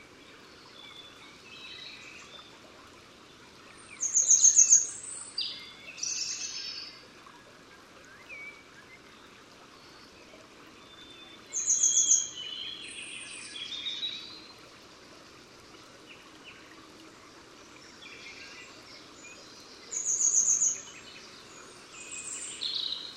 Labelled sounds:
Grey Wagtail (Motacilla cinerea)
- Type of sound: song